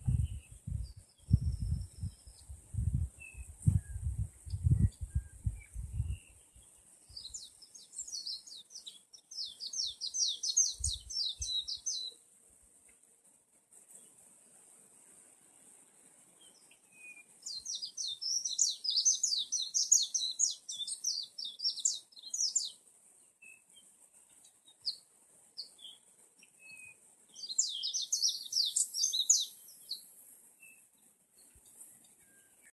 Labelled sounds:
Akekee (Loxops caeruleirostris)